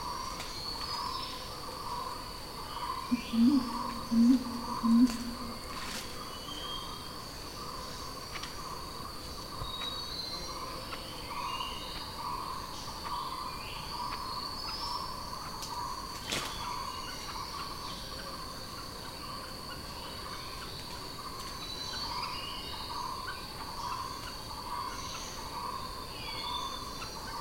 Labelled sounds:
Mountain Peacock-Pheasant (Polyplectron inopinatum)
- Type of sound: call